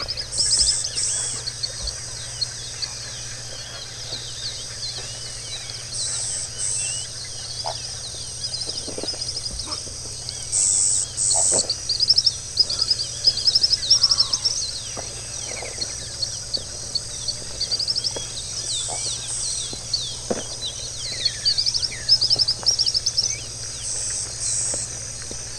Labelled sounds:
Yellow-browed Sparrow (Ammodramus aurifrons)
- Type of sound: song
- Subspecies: apurensis
- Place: Apure, Hato el Cedral, Venezuela
- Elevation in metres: 80
- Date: 1992-11-01